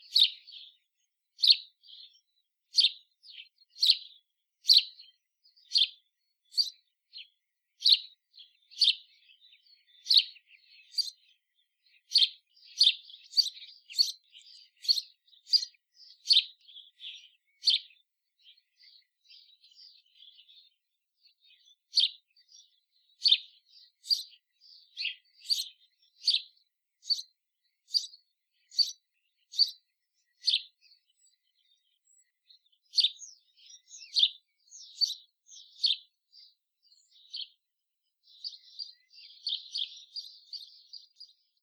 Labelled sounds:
House Sparrow (Passer domesticus)
- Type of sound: song